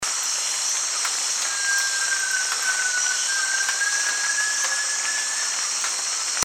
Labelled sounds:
Variegated Tinamou (Crypturellus variegatus)
- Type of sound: song
- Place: Cristalino Jungle Lodge, MT, Brazil
- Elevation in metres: 260
- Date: 2003-11-29 17:24